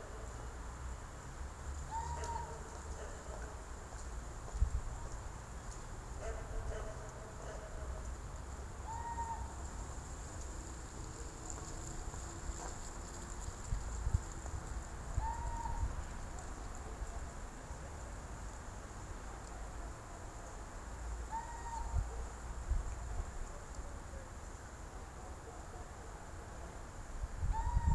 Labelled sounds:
Little Owl (Athene noctua)
- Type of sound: call